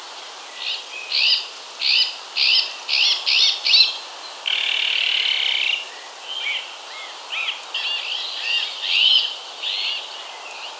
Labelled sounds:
Iberian Magpie (Cyanopica cooki)
- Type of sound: call, flight call, interaction calls, song
- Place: El Condado (near Almonte), Huelva, Andalucía, Spain
- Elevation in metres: 0
- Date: 2018-05-05 09:00